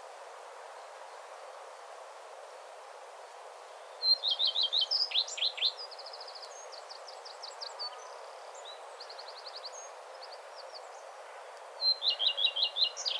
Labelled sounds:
Common Redstart (Phoenicurus phoenicurus)
- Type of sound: song